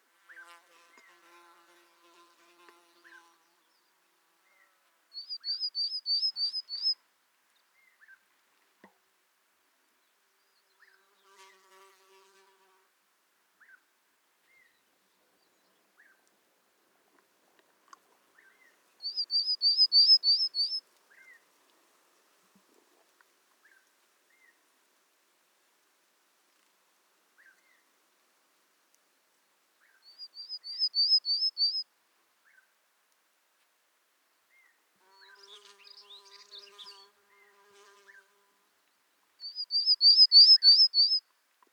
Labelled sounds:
Rosy Pipit (Anthus roseatus)
- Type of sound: song